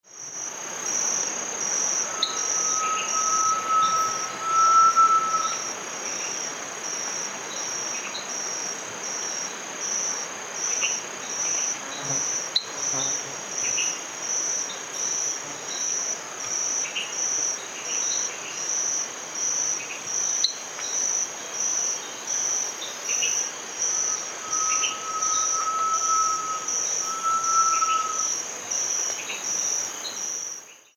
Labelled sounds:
Great Tinamou (Tinamus major)
- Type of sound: song
- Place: Pantiacolla Lodge, Madre de Dios, Peru
- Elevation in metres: 420
- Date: 2019-09-26 17:38